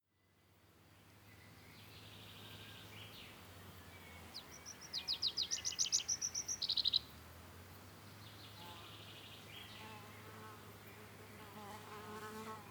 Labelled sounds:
Tree Pipit (Anthus trivialis)
- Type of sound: song
- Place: Naturpark Stromberg-Heuchelberg, Baden-Württemberg, Germany
- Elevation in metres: 360
- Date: 2017-05-22 14:00
- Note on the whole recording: Edge of forest